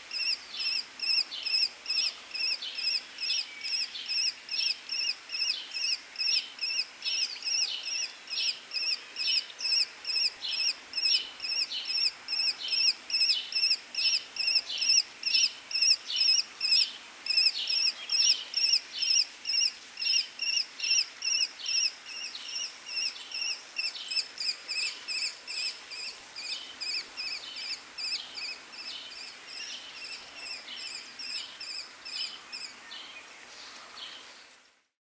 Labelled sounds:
American Kestrel (Falco sparverius)
- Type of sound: call